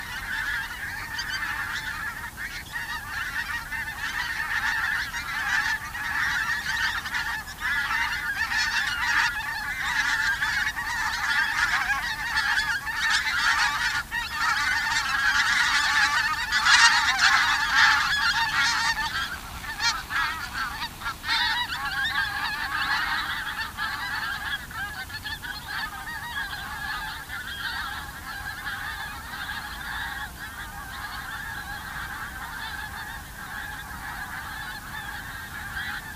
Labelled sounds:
Pink-footed Goose (Anser brachyrhynchus)
- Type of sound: alarm call, call, flight call, nocturnal flight call
- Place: Filey, North Yorkshire, United Kingdom
- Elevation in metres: 50
- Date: 2021-11-15 17:28
- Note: Excerpt of a four minute-long flock of over 1000 calls